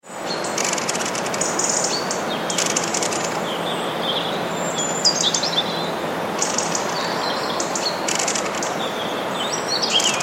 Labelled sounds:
Mistle Thrush (Turdus viscivorus)
- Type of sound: call
- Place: Sisalde, Ames, A Coruña, Galicia, Spain
- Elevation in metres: 30
- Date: 2020-11-17 08:30
- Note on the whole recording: Rattle call from a perch in a foggy morning